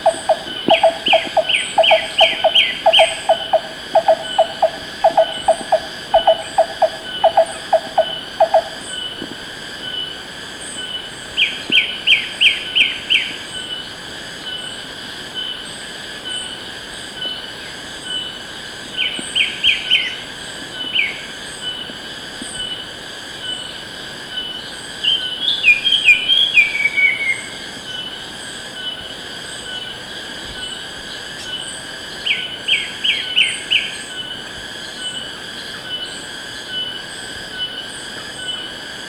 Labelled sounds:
Black-banded Barbet (Psilopogon javensis)
- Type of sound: song